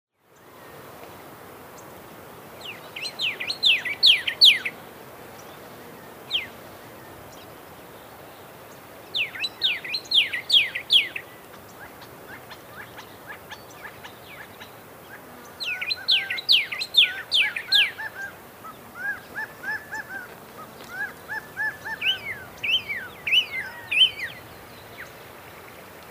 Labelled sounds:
Pyrrhuloxia (Cardinalis sinuatus)
- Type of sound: song
- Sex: male
- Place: bird feeders on Foothills Road, Portal, Arizona, United States
- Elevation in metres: 1400
- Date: 2015-03-31 16:02